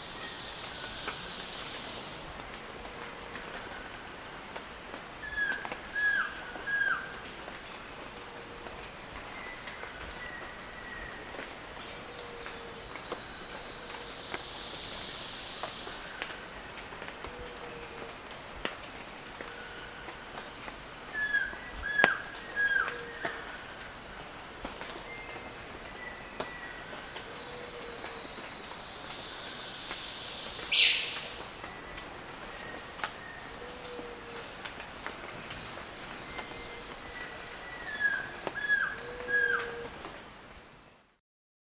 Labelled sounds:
Black-throated Trogon (Trogon rufus)
- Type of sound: song